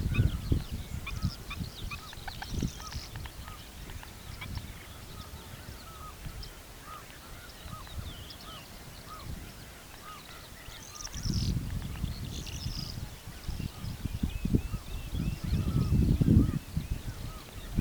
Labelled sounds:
Calandra Lark (Melanocorypha calandra)
- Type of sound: call